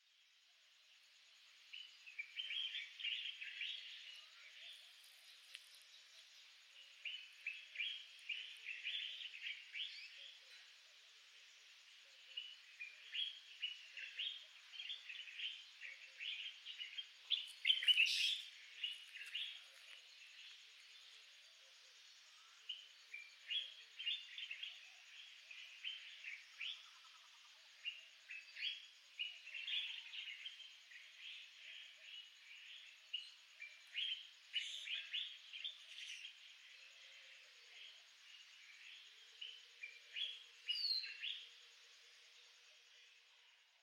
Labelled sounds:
Common Bulbul (Pycnonotus barbatus)
- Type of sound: song
- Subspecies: inornatus
- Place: Bamako rive droite, Mali
- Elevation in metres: 320
- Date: 2015-04-11 06:30